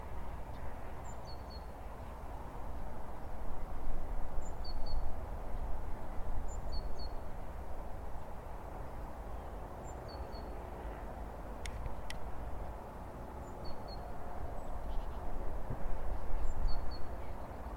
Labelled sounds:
Great Tit (Parus major)
- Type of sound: call
- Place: Tarragonès (near Cambrils), Tarragona, Catalunya, Spain
- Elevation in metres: 30
- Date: 2020-09-03 08:30